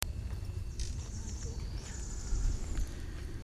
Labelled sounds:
Tropical Parula (Setophaga pitiayumi)
- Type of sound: song
- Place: Laguna de Pedro Palo, Cundinamarca, Colombia
- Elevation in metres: 1680
- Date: 2009-10-13 10:00